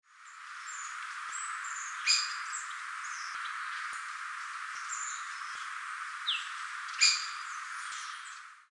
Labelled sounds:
Squirrel Cuckoo (Piaya cayana)
- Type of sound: call
- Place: La Cima, Distrito Federal, Mexico
- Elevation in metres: 3100
- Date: 2016-02-27 10:40